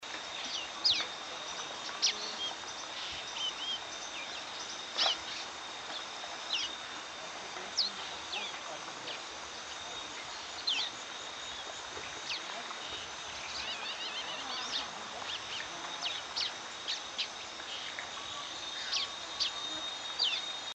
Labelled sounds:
Chestnut-bellied Seedeater (Sporophila castaneiventris)
- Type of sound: call,subsong
- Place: Lago do Capitão, Rio Purus, Santa Rosa do Purus, Acre, Brazil
- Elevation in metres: 200
- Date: 2008-08-10 11:16
- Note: DCB 632-22a